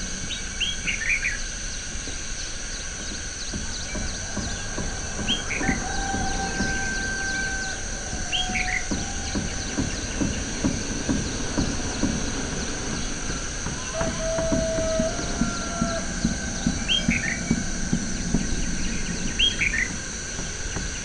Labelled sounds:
Red-whiskered Bulbul (Pycnonotus jocosus)
- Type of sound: call